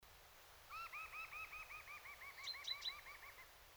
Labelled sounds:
Iberian Green Woodpecker (Picus sharpei)
- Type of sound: song
- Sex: male
- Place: Mirador de Juan León, Sierra de Segura, Jaén, Andalucía, Spain
- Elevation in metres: 1700
- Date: 2018-04-30
- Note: Una extraña versión del canto habitual de esta especie. Grabado en un bosque de media montaña, constituido principalmente por diversas especies de pino que se dan en este ecosistema